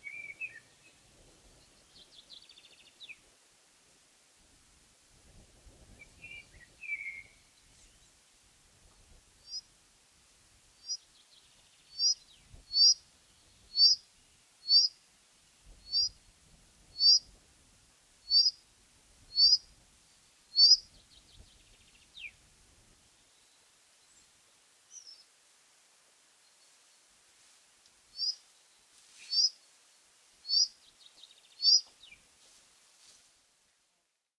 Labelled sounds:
Semicollared Flycatcher (Ficedula semitorquata)